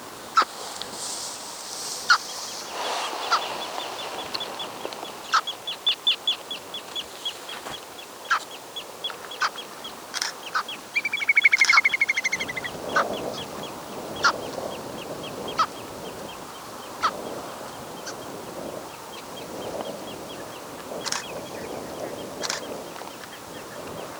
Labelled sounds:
Parasitic Jaeger (Stercorarius parasiticus)
- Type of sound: alarm call
- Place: Eastern Region, Iceland
- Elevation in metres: 10
- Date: 2018-08-02 20:00